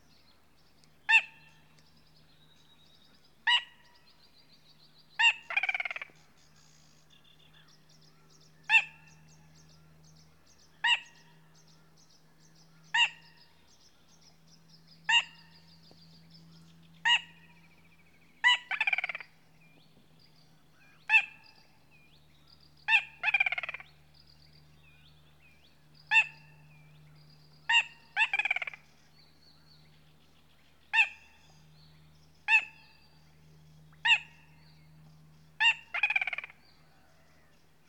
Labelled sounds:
Little Crake (Zapornia parva)
- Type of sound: call